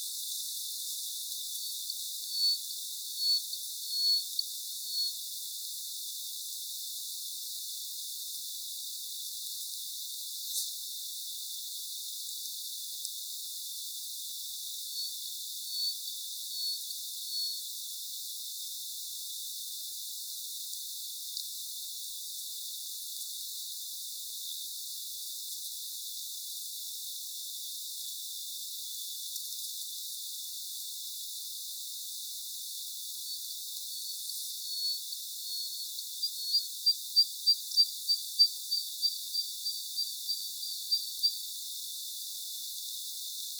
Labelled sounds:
Upland Pipit (Anthus sylvanus)
- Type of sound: song